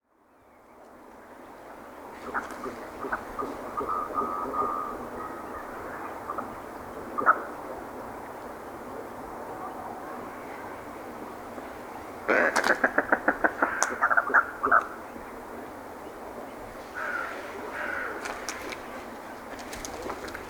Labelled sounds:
Common Merganser (Mergus merganser)
- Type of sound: call
- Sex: female, male
- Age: adult
- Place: Viborg, Viborg Municipality, Central Denmark Region, Denmark
- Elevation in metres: 10
- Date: 2023-03-12 11:42
- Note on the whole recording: A flock of 5 birds (2M, 3F) close to the shore. The males confronting each other and give chase in short bursts as evident in the recording. Unclear exactly which part of the vocalisation is female, but the females clearly did join in. Low frequency noise reduced through EQ supplemented with slight NR